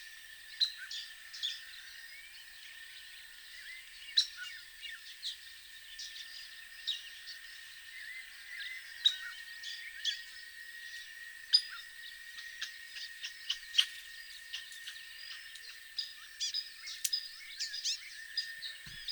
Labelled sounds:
Groove-billed Ani (Crotophaga sulcirostris)
- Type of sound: call, flight call
- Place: Oaxaca, San Augustin Etla, terreno de Golf, Mexico
- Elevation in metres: 1700
- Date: 2020-05-23 08:00